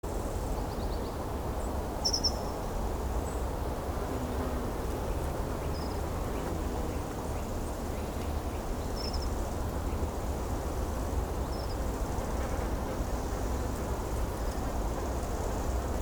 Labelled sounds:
Dunnock (Prunella modularis)
- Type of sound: call
- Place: Cheboksary, gorod Cheboksary, Республика Чувашская - Чувашия, Russian Federation
- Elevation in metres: 190
- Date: 2016-09-04 10:00